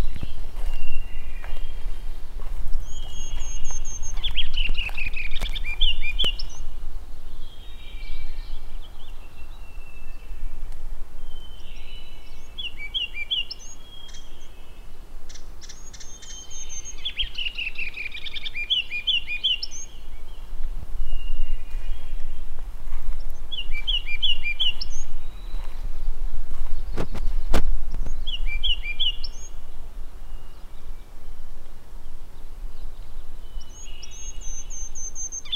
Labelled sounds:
Ruby-crowned Kinglet (Corthylio calendula)